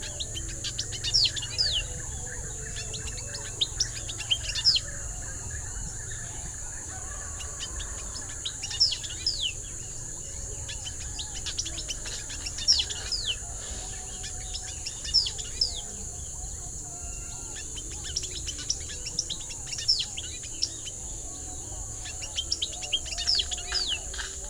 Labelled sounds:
Scrub Euphonia (Euphonia affinis)
- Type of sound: call, song
- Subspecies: affinis
- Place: Mapastepec, Chiapas, Mexico
- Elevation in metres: 20
- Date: 2018-12-20 11:00